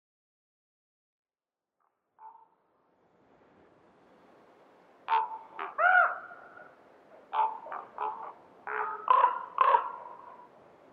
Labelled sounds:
Northern Raven (Corvus corax)
- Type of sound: call, flight call
- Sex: female, male
- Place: Remøya, Møre og Romsdal, Norway
- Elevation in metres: 10
- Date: 2013-03-23 17:00
- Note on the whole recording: Soundscape from a colony of ravens